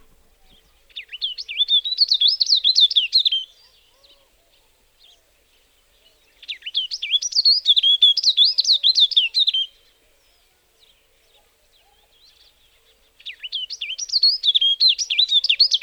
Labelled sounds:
Rufous-vented Grass Babbler (Laticilla burnesii)
- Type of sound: song
- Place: Corbett NP, Uttaranchal, India
- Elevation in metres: 600
- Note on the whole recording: Clear recording, but of unknown species. Same as next XCnr. Final ID by Paul Holt and Marc Anderson